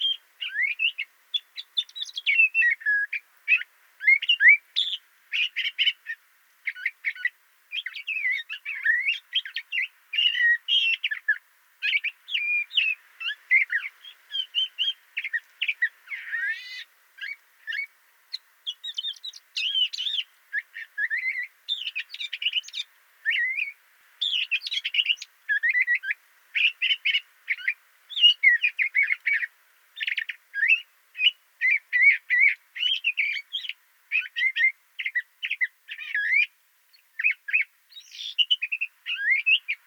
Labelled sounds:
LeConte's Thrasher (Toxostoma lecontei)
- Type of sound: song